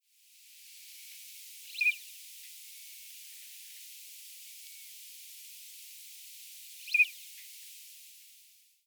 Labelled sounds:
Yellow-billed Teal (Anas flavirostris)
- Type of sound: alarm call, call
- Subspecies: oxyptera
- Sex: female, male
- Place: Parinacota, XV Region, Chile
- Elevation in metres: 4400
- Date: 2019-08-03 08:00